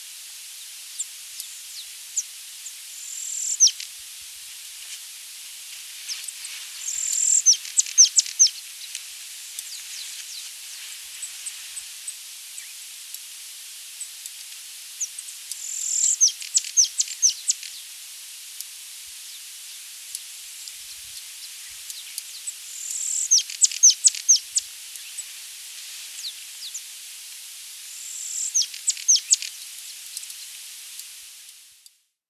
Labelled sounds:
Ash-breasted Sierra Finch (Geospizopsis plebejus)
- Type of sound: song